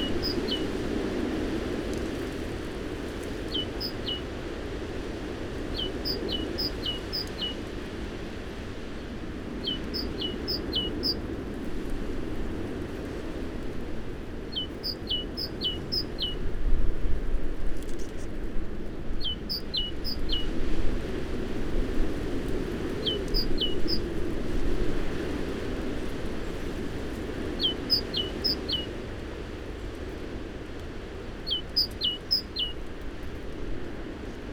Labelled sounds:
Great Tit (Parus major)
- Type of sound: call